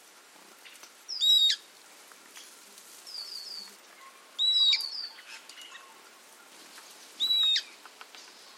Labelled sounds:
Northern Beardless Tyrannulet (Camptostoma imberbe)
- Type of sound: call
- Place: Cañón Cieneguilla, Alamos, Sonora, Mexico
- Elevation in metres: 550
- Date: 2013-12-14 07:30
- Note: Came in to whistled imitation of Ferruginous Pygmy-Owl. Not natural intervals